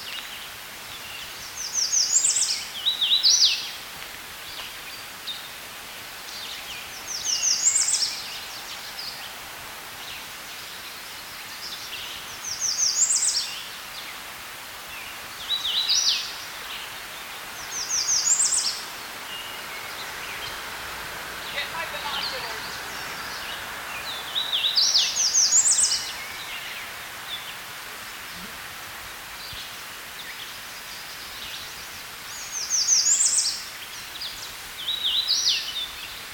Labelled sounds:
Hooded Warbler (Setophaga citrina)
- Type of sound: song